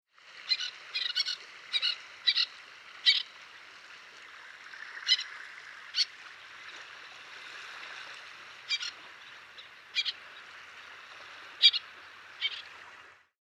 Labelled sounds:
Little Tern (Sternula albifrons)
- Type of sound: call
- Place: Nummer Een, Zeeland, Netherlands
- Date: 2009-05-09 09:10